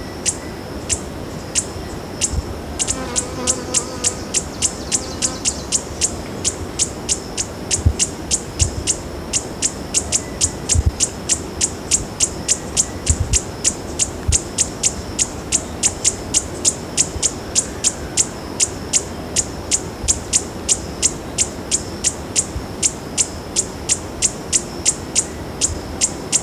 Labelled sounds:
Hoary Puffleg (Haplophaedia lugens)
- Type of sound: call